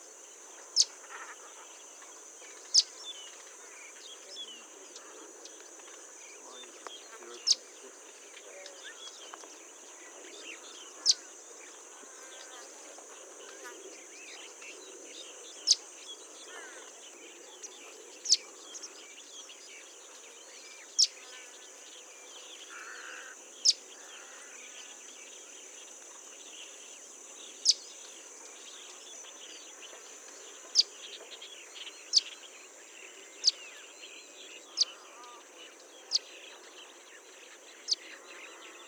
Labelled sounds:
Zitting Cisticola (Cisticola juncidis)
- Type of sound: call
- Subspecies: tinnabulans
- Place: Mai Po Nature Reserve, New Territories, Hong Kong, China
- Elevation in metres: 10
- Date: 2020-11-20 08:30
- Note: In Phragmites reed marsh